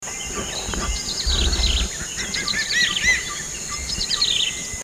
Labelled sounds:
Crested Serpent Eagle (Spilornis cheela)
- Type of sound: call
- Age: adult
- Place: Sukau, Lower Kinabatangan River, Sabah, Borneo, Malaysia
- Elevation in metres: 10
- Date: 2022-06-01 06:00